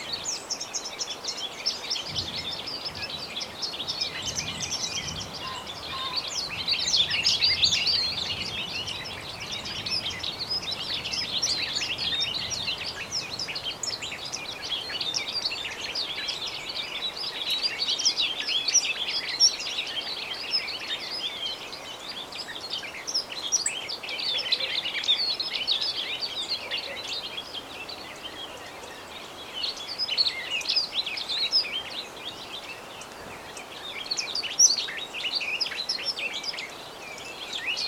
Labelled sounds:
Rustic Bunting (Emberiza rustica)
- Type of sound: song